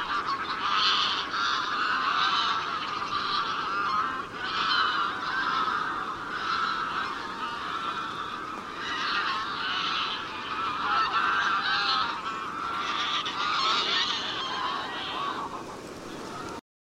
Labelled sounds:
Greylag Goose (Anser anser)
- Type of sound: call